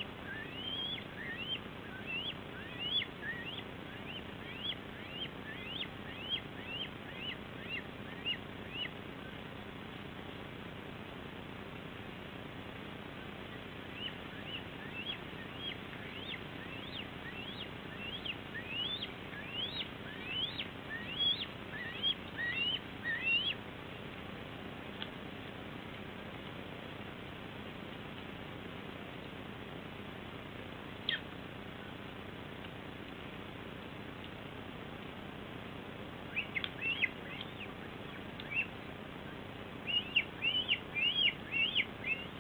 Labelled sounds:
Crested Honey Buzzard (Pernis ptilorhynchus)
- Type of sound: begging call